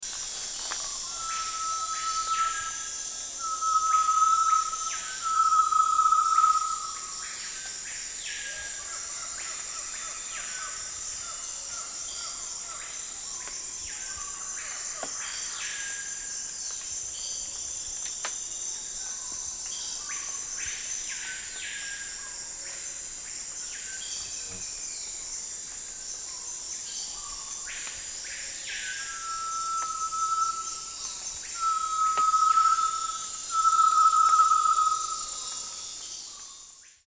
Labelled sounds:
Great Tinamou (Tinamus major)
- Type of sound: song
- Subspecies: major
- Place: Mana, piste ONF Dardanelles, French Guiana
- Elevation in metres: 50